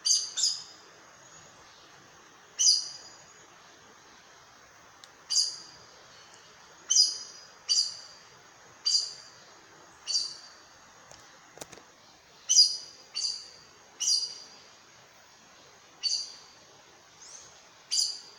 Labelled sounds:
Collared Aracari (Pteroglossus torquatus)
- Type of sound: song